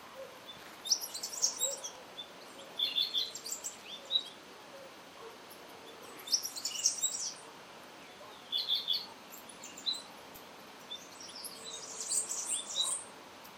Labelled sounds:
Purple-throated Euphonia (Euphonia chlorotica)
- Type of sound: call, song
- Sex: male
- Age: adult
- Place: Cristianópolis, Fazenda Marco Polo - Goiás, Brazil
- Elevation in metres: 800
- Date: 2022-07-09 7:07